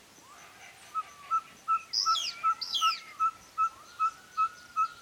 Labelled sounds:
Plain-crested Elaenia (Elaenia cristata)
- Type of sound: alarm call
- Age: adult
- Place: Porto Franco, Maranhão Ecopousada Brasil, Brazil
- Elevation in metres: 280
- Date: 2022-12-04 9:11
- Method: in the hand